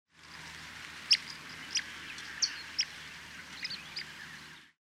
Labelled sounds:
Ethiopian Bee-eater (Merops lafresnayii)
- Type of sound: call
- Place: South of Yabello, Ethiopia
- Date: 2015-12-15 16:30
- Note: ID certainty 80%. Either this species or Little Bee-eater